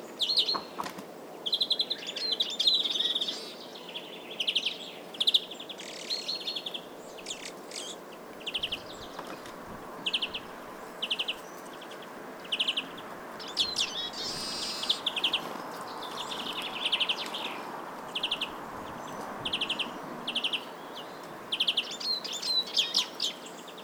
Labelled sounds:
European Greenfinch (Chloris chloris)
- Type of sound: call